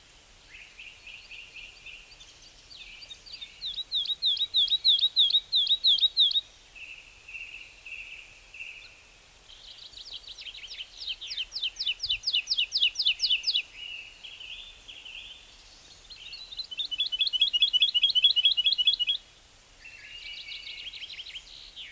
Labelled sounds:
Woodlark (Lullula arborea)
- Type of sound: song